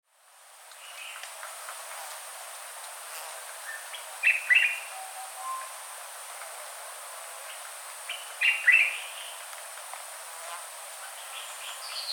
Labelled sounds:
Dark-capped Bulbul (Pycnonotus tricolor)
- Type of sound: call, song
- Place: Gwassi Hills, Kenya
- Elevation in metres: 2200
- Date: 2015-10-28 13:40